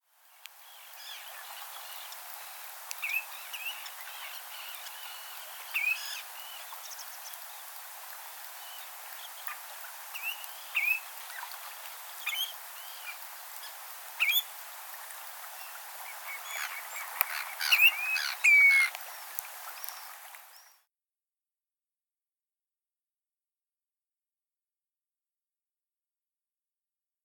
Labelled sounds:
Spotted Redshank (Tringa erythropus)
- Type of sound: call
- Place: Robertsfors Ö, Robertsfors Municipality, Västerbottens län, Sweden
- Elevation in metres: 0
- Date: 2020-07-29 21:30